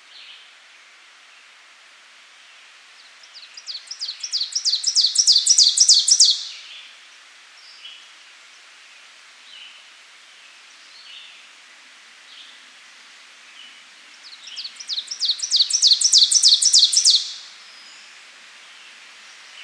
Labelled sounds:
Ovenbird (Seiurus aurocapilla)
- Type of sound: song